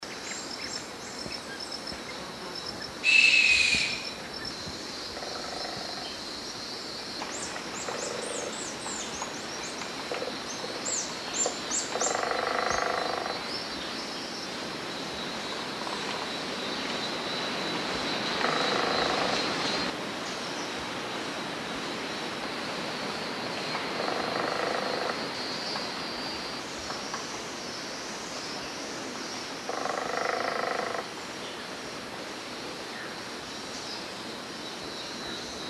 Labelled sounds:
Yellow-throated Woodpecker (Piculus flavigula)
- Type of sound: call, drumming, song
- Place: Estação Ecológica de Murici, Murici, Alagoas, Brazil
- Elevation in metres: 580
- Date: 2002-10-12 10:50
- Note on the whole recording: DCB 431-7